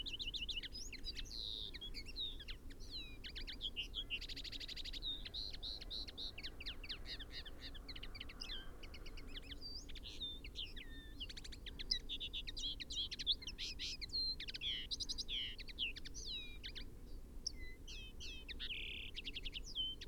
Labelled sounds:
Common Linnet (Linaria cannabina)
- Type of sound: song
- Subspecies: cannabina
- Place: Ryedale District (near Weaverthorpe), North Yorkshire, England, United Kingdom
- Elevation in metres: 110
- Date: 2018-07-24 05:20